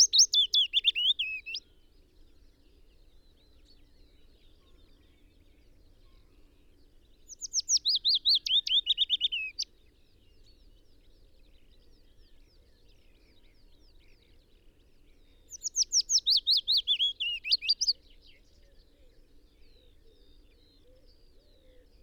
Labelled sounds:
Willow Warbler (Phylloscopus trochilus)
- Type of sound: song